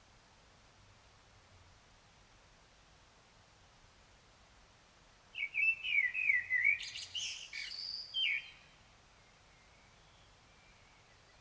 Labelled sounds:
Common Blackbird (Turdus merula)
- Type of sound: song